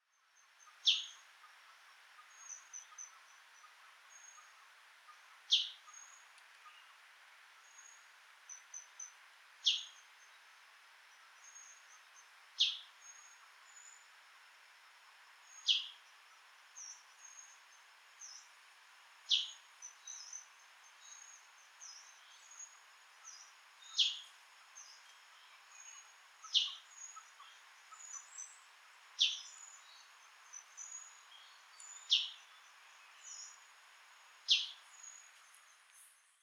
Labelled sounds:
Black-headed Bulbul (Brachypodius melanocephalos)
- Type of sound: call
- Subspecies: melanocephalos
- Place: Tad Fane, Paksong KM38, Champasak, Laos
- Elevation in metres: 950
- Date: 2022-01-29 16:15